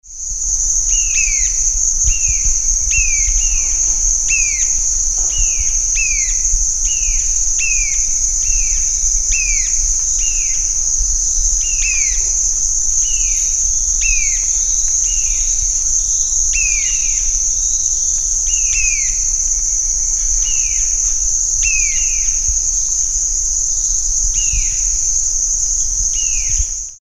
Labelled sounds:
Purus Jacamar (Galbalcyrhynchus purusianus)
- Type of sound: Call?
- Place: ARCC, Madre de Dios, Peru
- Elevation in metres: 150
- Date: 2009-07-29 17:00
- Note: 2 birds. Insect noise